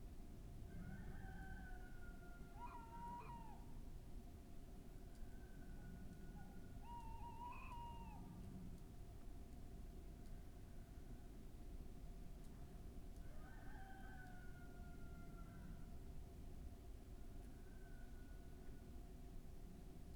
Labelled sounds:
Tawny Owl (Strix aluco)
- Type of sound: call
- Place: Ryedale District, (near Helperthorpe), North Yorkshire, England, United Kingdom
- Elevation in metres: 90
- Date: 2020-12-05 06:25